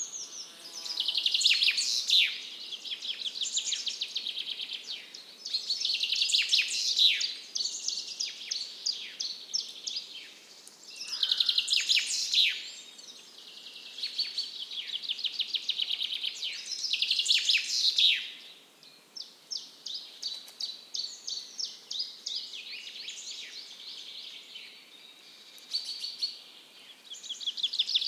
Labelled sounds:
Common Chaffinch (Fringilla coelebs)
- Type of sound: song